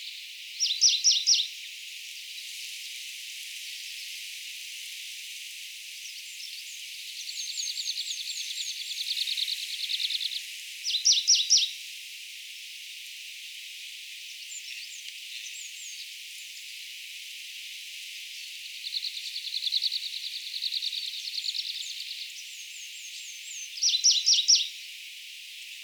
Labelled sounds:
Dusky Warbler (Phylloscopus fuscatus)
- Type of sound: song